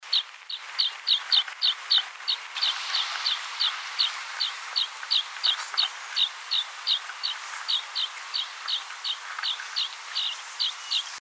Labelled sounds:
Alpine Accentor (Prunella collaris)
- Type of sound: call
- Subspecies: fennelli
- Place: Xiulin Township (Wulung), Hualien County, Taiwan
- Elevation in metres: 3300
- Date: 2014-05-07 11:10
- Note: Same bird as XC188255, XC188256